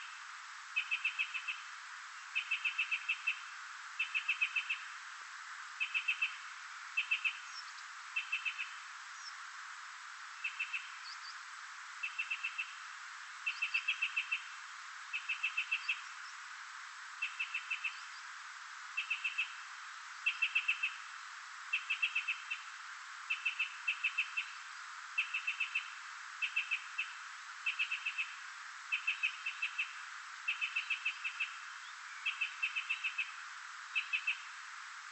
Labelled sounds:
Red Crossbill (Loxia curvirostra)
- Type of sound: call